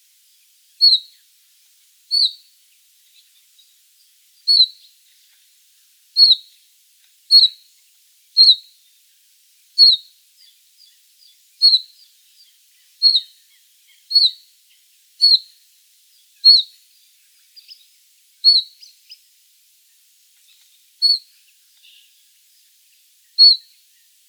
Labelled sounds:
Common Chiffchaff (Phylloscopus collybita)
- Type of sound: call